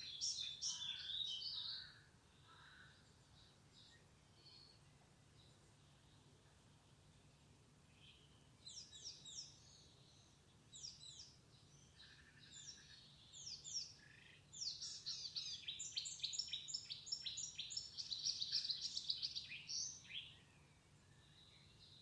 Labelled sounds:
Marsh Warbler (Acrocephalus palustris)
- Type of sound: song